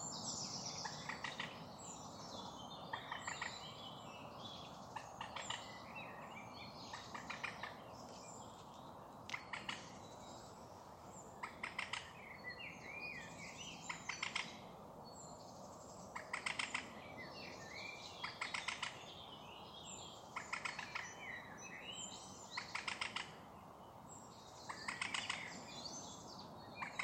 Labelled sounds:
Common Moorhen (Gallinula chloropus)
- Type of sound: alarm call